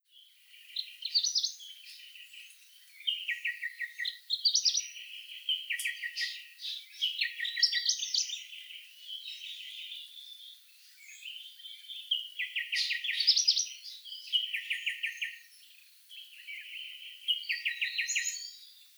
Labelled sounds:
Grey-crowned Warbler (Phylloscopus tephrocephalus)
- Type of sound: song
- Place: Tad Leuk, Phou Khao Khouay, Bolikhamsai, Laos
- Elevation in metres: 260
- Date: 2020-11-02 06:30